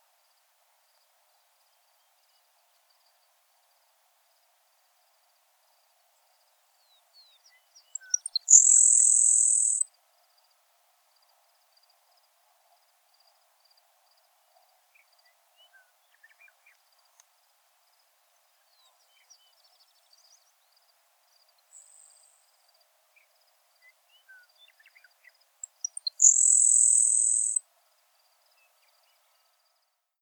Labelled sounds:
Grasshopper Sparrow (Ammodramus savannarum)
- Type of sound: song